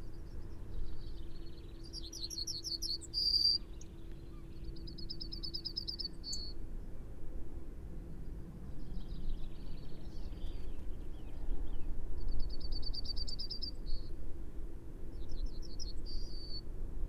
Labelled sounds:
Yellowhammer (Emberiza citrinella)
- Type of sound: song